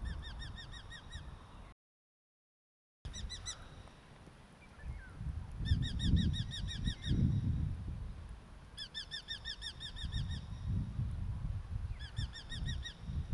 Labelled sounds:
Eurasian Hobby (Falco subbuteo)
- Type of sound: flight call